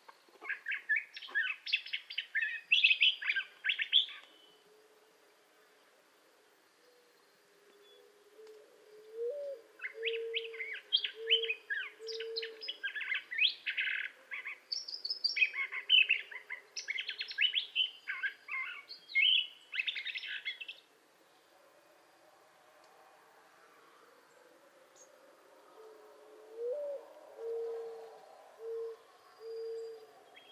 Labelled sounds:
Curve-billed Thrasher (Toxostoma curvirostre)
- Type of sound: song